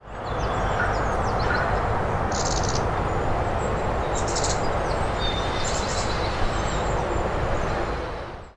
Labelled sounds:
Mistle Thrush (Turdus viscivorus)
- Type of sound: call
- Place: City of Westminster (near London), Greater London, England, United Kingdom
- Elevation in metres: 30
- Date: 2017-05-07 08:30